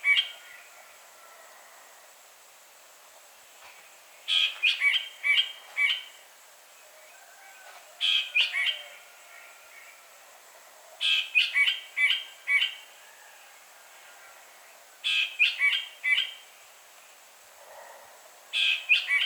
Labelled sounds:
Fork-tailed Drongo (Dicrurus adsimilis)
- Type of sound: song